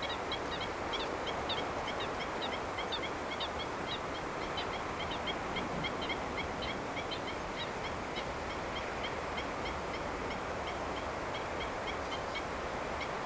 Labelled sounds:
Black-winged Stilt (Himantopus himantopus)
- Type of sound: nocturnal flight call